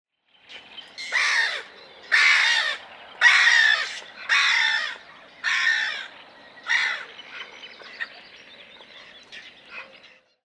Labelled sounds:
Black-headed Gull (Chroicocephalus ridibundus)
- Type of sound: flight call
- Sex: male
- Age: adult
- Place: Gmina Urszulin, Powiat włodawski, lubelskie, Poland
- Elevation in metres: 170
- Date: 2020-05-03 08:30